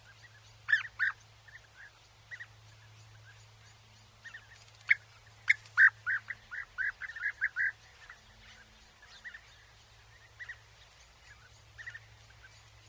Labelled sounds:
European Bee-eater (Merops apiaster)